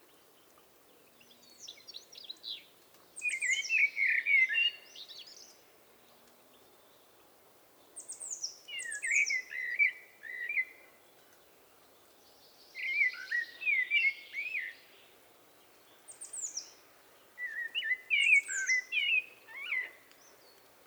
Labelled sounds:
Common Blackbird (Turdus merula)
- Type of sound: song